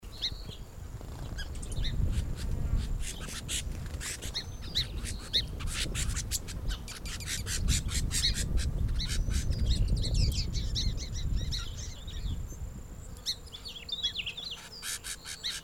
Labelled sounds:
Song Sparrow (Melospiza melodia)
- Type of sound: call
- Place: Mision San Fernando, Mexico
- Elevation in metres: 400
- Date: 2006-05-07
- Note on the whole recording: two Songs Sparrows in knock-down, drag-out fight, 2nd cut, much mic handling noise (I was probably busy watching with binoculars!)